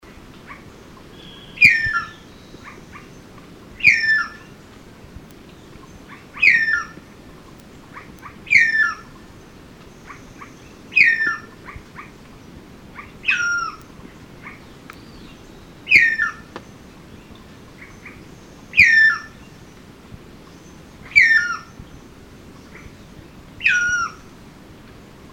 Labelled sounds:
Chestnut-crowned Antpitta (Grallaria ruficapilla)
- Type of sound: call
- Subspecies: connectens
- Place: Loja: Celica mts.: w-slope between Celica and Guachanamá, Ecuador
- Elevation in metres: 2450
- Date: 1991-04-12